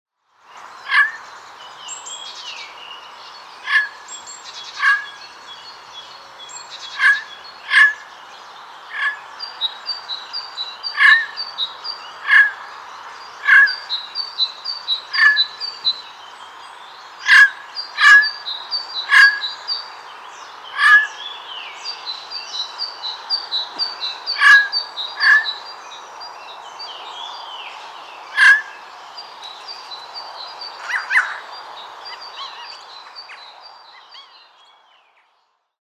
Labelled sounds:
Eurasian Jay (Garrulus glandarius)
- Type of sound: song
- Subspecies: glandarius
- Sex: male
- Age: adult
- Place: Złotoryja (near Kopacz), Powiat złotoryjski, Dolnośląskie, Poland
- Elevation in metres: 180
- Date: 2022-04-16 16:00